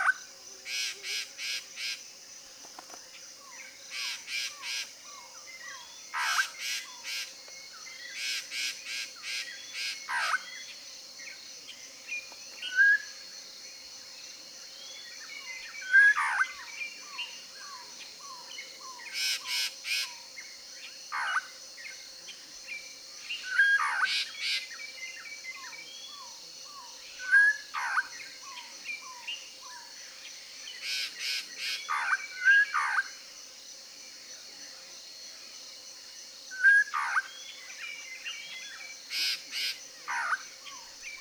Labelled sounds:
Collared Palm Thrush (Cichladusa arquata)
- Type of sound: song